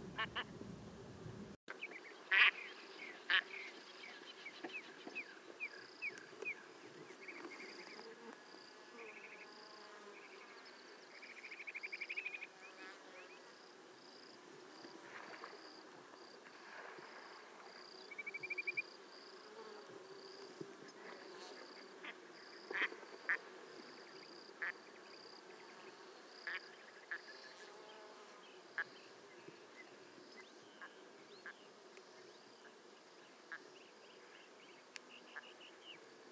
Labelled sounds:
Mexican Duck (Anas diazi)
- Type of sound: call